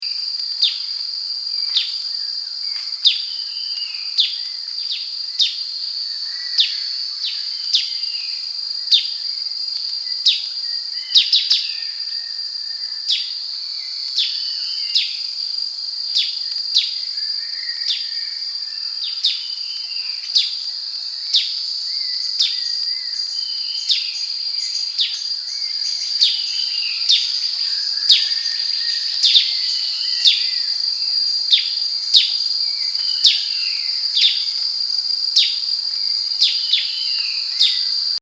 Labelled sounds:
Black-headed Bulbul (Brachypodius melanocephalos)
- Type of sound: call
- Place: Ban Bang Thieo, Khao Nor Chuchi, Krabi, Thailand
- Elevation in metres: 80
- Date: 2002-04-13